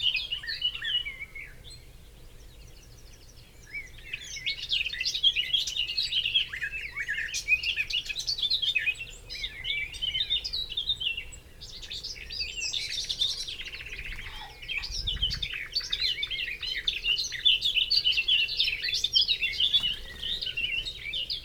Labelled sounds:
Garden Warbler (Sylvia borin)
- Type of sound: song